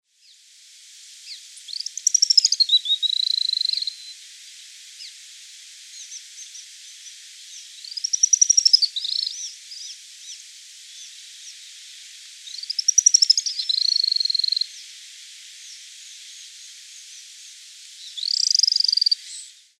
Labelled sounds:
Lark-like Brushrunner (Coryphistera alaudina)
- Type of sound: song
- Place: Arroyo Falso Saladillo, San Javier, Santa Fe, Argentina
- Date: 2007-02-14